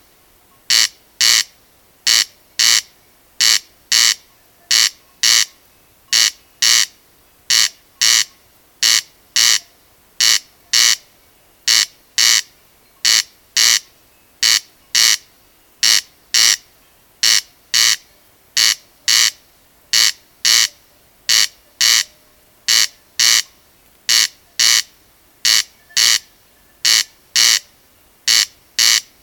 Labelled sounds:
Corn Crake (Crex crex)
- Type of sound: song